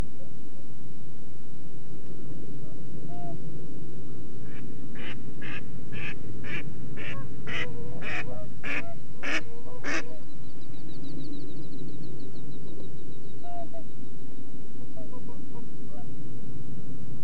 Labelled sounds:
Mallard (Anas platyrhynchos)
- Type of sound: nocturnal flight call
- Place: Tacumshane, Wexford, County Wexford, Ireland
- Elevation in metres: 0
- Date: 2022-01-19 22:27